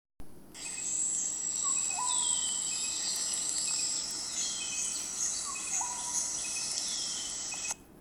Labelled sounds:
Western Oriole (Oriolus brachyrynchus)
- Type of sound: song
- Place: Parc National de la Forêt du Banco, Abidjan, Ivory Coast
- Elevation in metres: 30
- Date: 2021-04-18 10:00